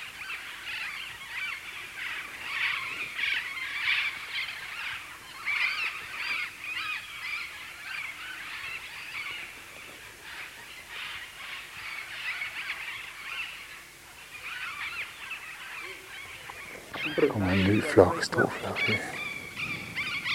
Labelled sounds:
Yellow-eared Parrot (Ognorhynchus icterotis)
- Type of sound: perched and flying birds at roost